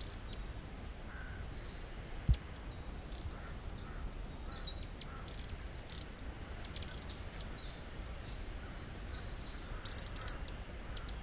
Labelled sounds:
Black-throated Bushtit (Aegithalos concinnus)
- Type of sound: call